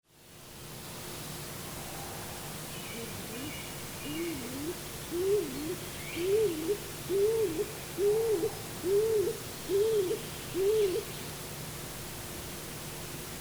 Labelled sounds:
Stock Dove (Columba oenas)
- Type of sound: song
- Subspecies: oenas
- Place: Hallands Väderö, Sweden
- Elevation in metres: 10
- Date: 2011-05-04 10:00
- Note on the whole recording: First interval shortened 120 seconds